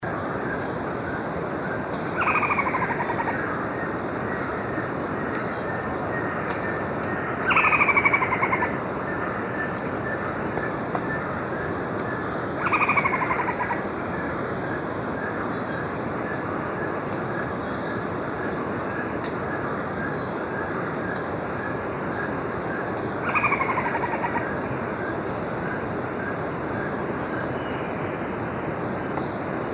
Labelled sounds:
Golden-headed Quetzal (Pharomachrus auriceps)
- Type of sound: call
- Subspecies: auriceps
- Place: Pichincha: Tandayapa ridge 3 km SSW Tandayapa, Ecuador
- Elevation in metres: 2300
- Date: 1998-03-15 7:25